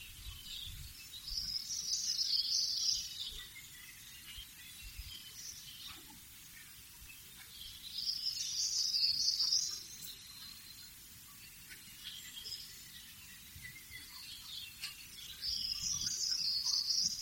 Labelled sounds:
Mountain Leaf Warbler (Phylloscopus trivirgatus)
- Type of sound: song
- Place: Mount Kerinci, West Sumatra, Sumatra, Indonesia
- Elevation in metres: 2100
- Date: 2015-02-26 10:30